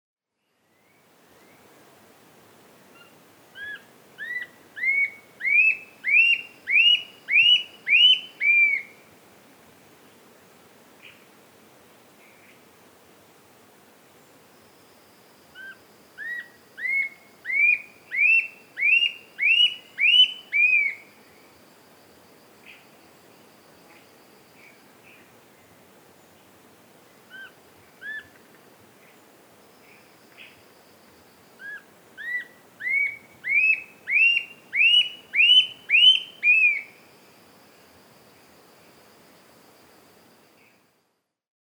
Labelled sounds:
Grey-hooded Attila (Attila rufus)
- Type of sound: song
- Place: São José dos Campos-São Paulo, Brazil
- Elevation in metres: 1500
- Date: 2011-12-12 10:00